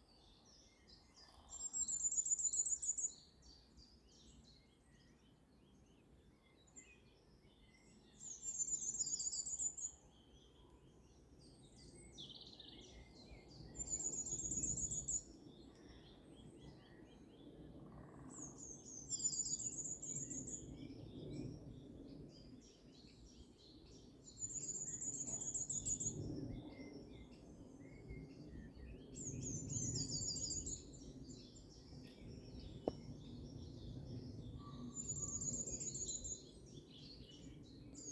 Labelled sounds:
Common Firecrest (Regulus ignicapilla)
- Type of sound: song